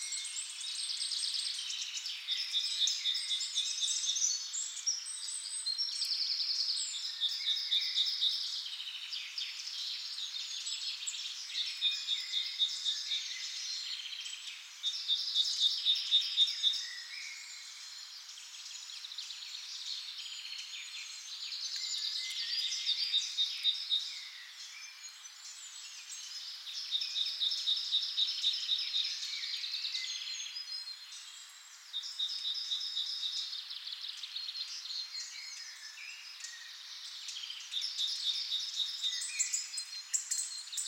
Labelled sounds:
Hawfinch (Coccothraustes coccothraustes)